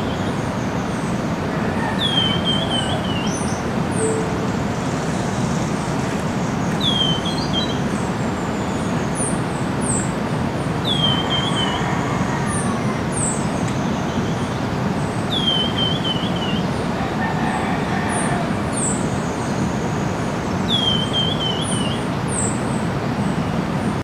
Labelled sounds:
Cinnamon Becard (Pachyramphus cinnamomeus)
- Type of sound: song